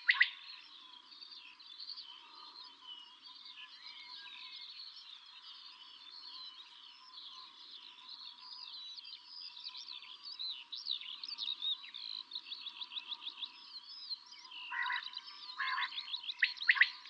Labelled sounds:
Common Quail (Coturnix coturnix)
- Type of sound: song